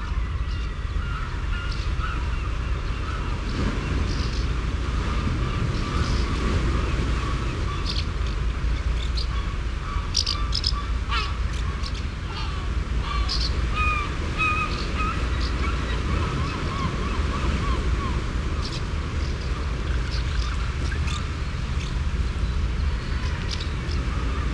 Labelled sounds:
Common House Martin (Delichon urbicum)